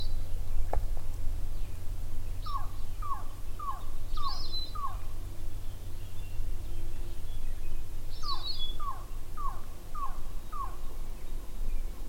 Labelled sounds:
Russet Nightingale-Thrush (Catharus occidentalis)
- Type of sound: song
- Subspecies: lambi
- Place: Route 175 near Ixtlán de Juárez, Oaxaca, Mexico
- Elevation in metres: 2100
- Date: 2007-05-29 10:00